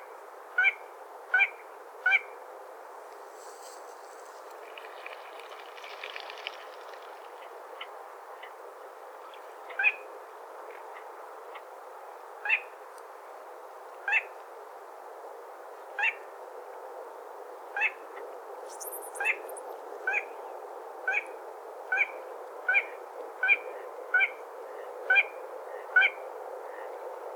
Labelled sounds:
Little Crake (Zapornia parva)
- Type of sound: song